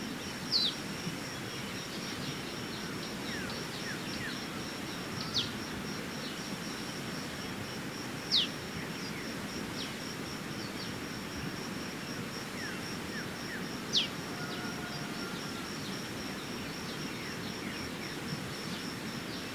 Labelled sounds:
Chestnut-bellied Seedeater (Sporophila castaneiventris)